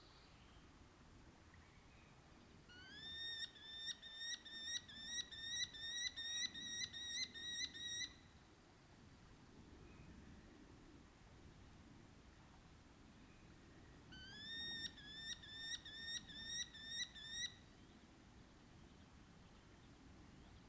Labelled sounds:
Merlin (Falco columbarius)
- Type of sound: call